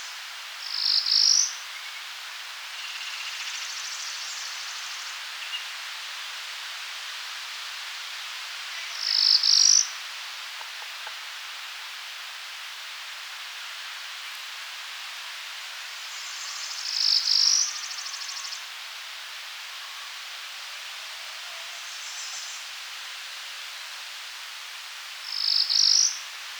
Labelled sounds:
Cerulean Warbler (Setophaga cerulea)
- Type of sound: song